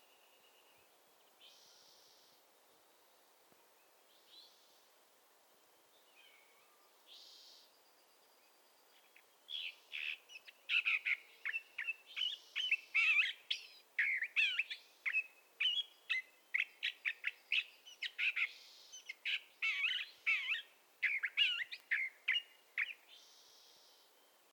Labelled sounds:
California Thrasher (Toxostoma redivivum)
- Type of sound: song